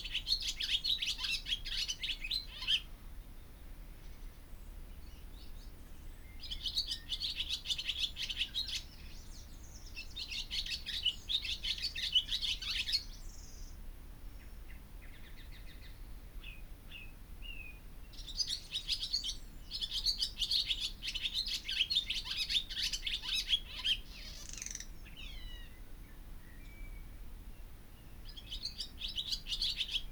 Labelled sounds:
Barn Swallow (Hirundo rustica)
- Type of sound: song